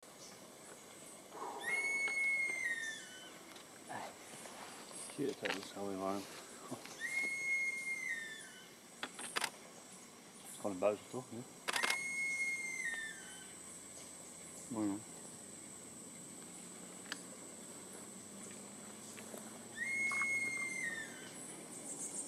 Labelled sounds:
Plumbeous Hawk (Cryptoleucopteryx plumbea)
- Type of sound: song
- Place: Warsobtugua, Guna Yala, Guna Yala, Panama
- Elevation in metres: 360
- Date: 2021-11-14 07:55